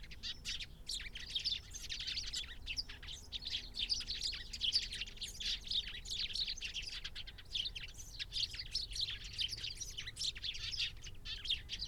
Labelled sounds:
Eurasian Tree Sparrow (Passer montanus)
- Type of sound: call